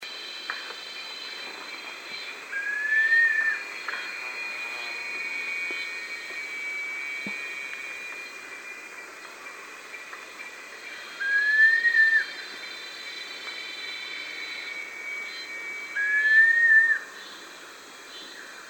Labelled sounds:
Rufous-tailed Flatbill (Ramphotrigon ruficauda)
- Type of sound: song
- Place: TI Coatá-Laranjal, south of Borba, AM, Brazil
- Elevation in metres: 30
- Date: 2004-08-15 09:28
- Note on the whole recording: terra firme forest - in midstory